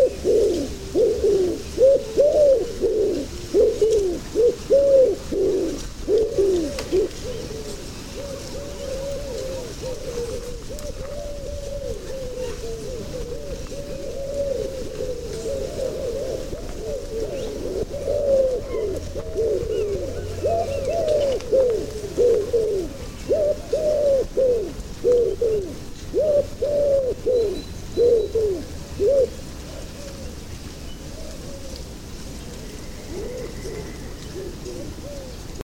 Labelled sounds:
Common Wood Pigeon (Columba palumbus)
- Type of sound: song